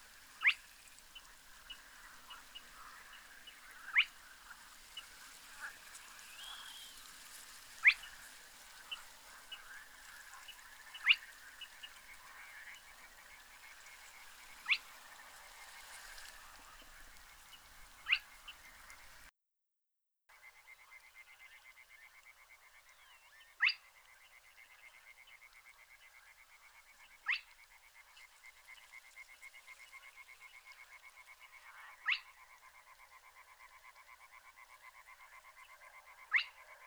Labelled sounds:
Spotted Crake (Porzana porzana)
- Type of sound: song